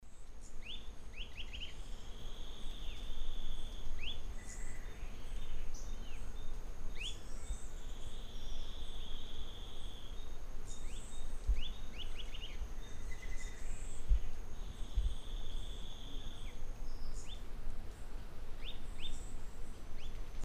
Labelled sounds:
Sooty-headed Tyrannulet (Phyllomyias griseiceps)
- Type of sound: song
- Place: Finca Ramírez, vereda Ayacucho, San Cayetano, Norte de Santander, Colombia
- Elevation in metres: 550
- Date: 2009-12-20 09:00
- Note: BSA 787